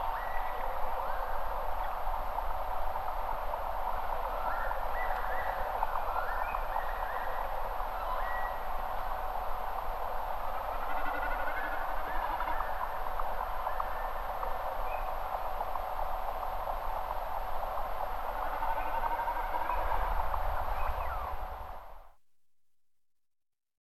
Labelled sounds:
Jack Snipe (Lymnocryptes minimus)
- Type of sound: song